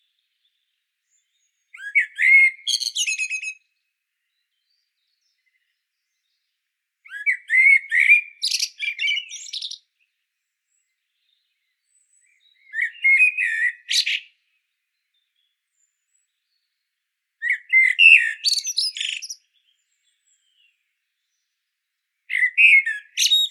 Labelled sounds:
Common Blackbird (Turdus merula)
- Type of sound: song
- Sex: male
- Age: adult
- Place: Hattem, Hattem, Gelderland, Netherlands
- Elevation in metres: 0
- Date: 2024-02-21 06:30